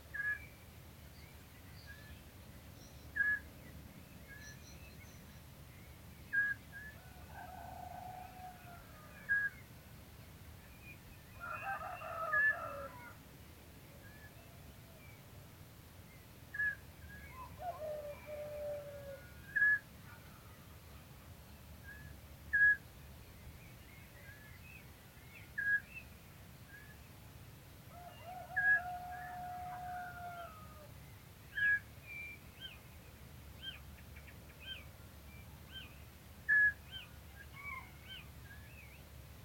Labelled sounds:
Eurasian Scops Owl (Otus scops)
- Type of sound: song